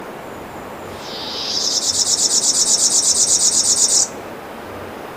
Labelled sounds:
Bananaquit (Coereba flaveola)
- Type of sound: song
- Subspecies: flaveola
- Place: Drapers, Portland, Jamaica
- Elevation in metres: 30
- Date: 2010-04-12 16:53